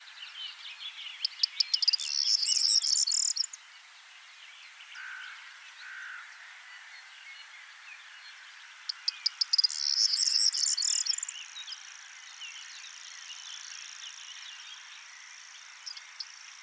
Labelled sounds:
Corn Bunting (Emberiza calandra)
- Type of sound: song
- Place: Rosswiesen, Aigen im Ennstal, Steiermark, Austria
- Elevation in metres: 650
- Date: 2022-06-06 06:00